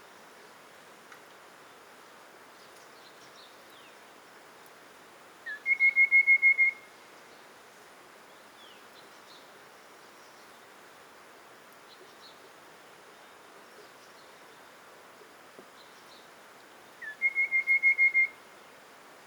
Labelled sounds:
Rufous-capped Babbler (Cyanoderma ruficeps)
- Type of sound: song